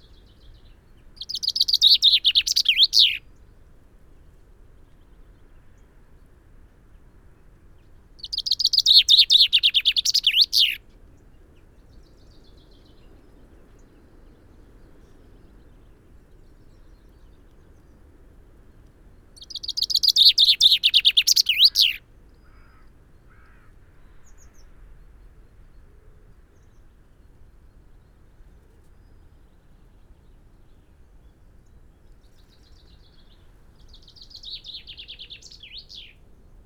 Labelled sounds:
Common Chaffinch (Fringilla coelebs)
- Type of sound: song